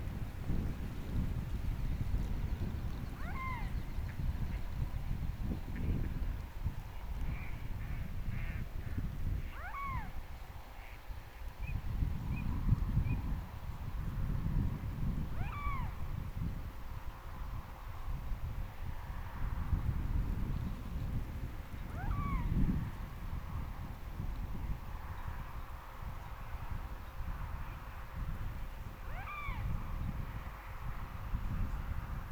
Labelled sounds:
Mute Swan (Cygnus olor)
- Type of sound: call